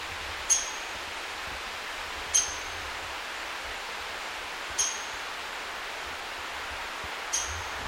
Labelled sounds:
Downy Woodpecker (Dryobates pubescens)
- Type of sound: call
- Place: Schoolhouse Gap Trail, Great Smoky Mountains National Park, Tennessee, United States
- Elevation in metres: 480
- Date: 2013-07-29 07:00